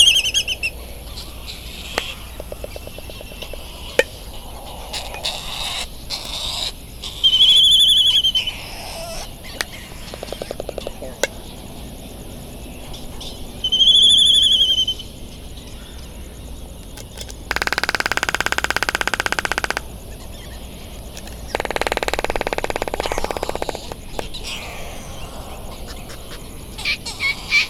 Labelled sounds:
Bonin Petrel (Pterodroma hypoleuca)